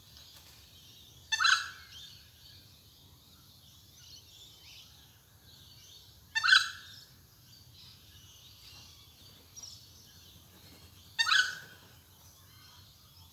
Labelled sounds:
Noisy Friarbird (Philemon corniculatus)
- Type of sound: call
- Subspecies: monachus
- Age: adult
- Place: Aspley, Brisbane City, Queensland, Australia
- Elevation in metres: 30
- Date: 2020-01-12 05:06